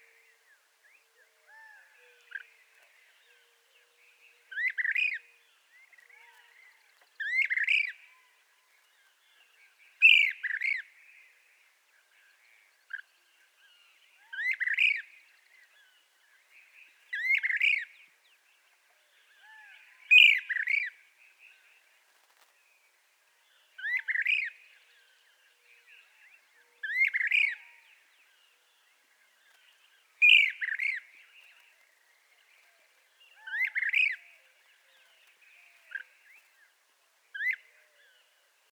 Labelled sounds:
Brown-crested Flycatcher (Myiarchus tyrannulus)
- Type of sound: dawn song